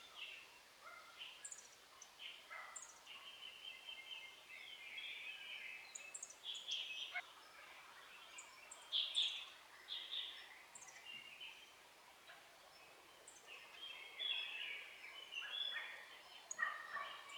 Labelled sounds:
Yellow-throated Bunting (Emberiza elegans)
- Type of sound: call, flight call
- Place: Yexie, Songjiang, Shanghai, China
- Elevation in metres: 0
- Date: 2024-02-25 08:55